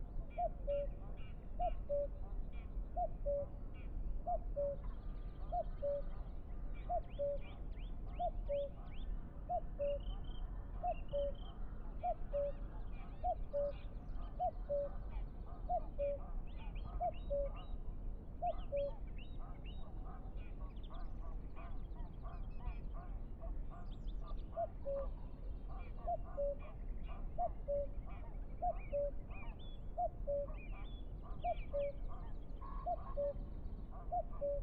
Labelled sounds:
Common Cuckoo (Cuculus canorus)
- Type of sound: song